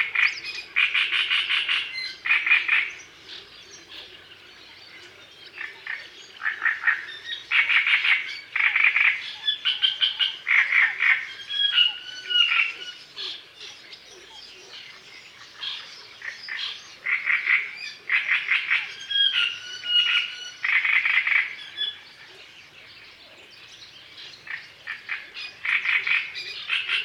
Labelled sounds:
Great Reed Warbler (Acrocephalus arundinaceus)
- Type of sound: song